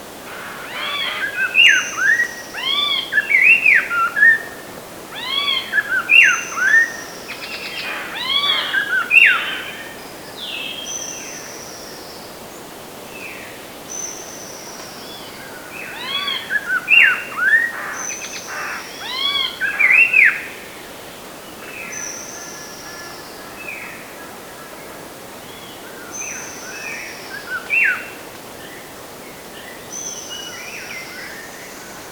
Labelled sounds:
African Hill Babbler (Sylvia abyssinica)
- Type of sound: song
- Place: Dibililo camp, Mafwemiro forest, Mpwapwa, Dodoma Region, Tanzania
- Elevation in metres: 1972
- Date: 2019-06-08 06:32